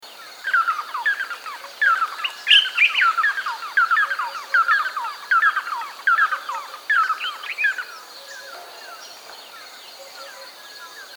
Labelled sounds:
Red-and-yellow Barbet (Trachyphonus erythrocephalus)
- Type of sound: song
- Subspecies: erythrocephalus
- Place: PDs Patch, W of Arusha, Arusha Region, Tanzania
- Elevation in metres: 1400
- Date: 2017-11-07 07:03